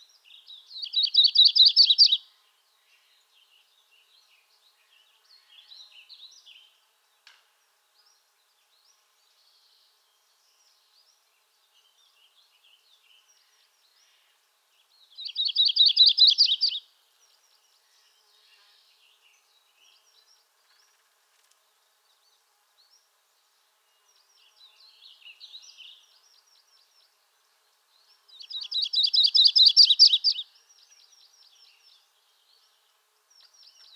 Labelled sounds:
Audubon's Warbler (Setophaga auduboni)
- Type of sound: song